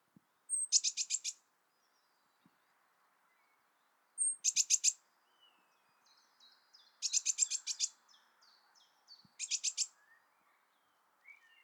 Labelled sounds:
Eurasian Blue Tit (Cyanistes caeruleus)
- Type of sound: call
- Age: adult
- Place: Schaumburg (near Niedernwöhren), Niedersachsen, Germany
- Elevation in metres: 70
- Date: 2020-04-12 11:02
- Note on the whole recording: High pass-filter, noise reduction